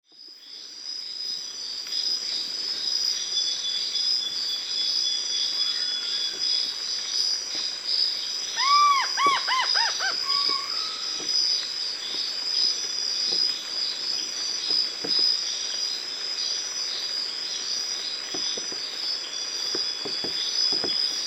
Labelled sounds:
Moluccan Owlet-nightjar (Aegotheles crinifrons)
- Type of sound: song
- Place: Lolobata National Park, Binagara Halmahera, Indonesia
- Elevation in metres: 190
- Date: 2015-01-05 21:12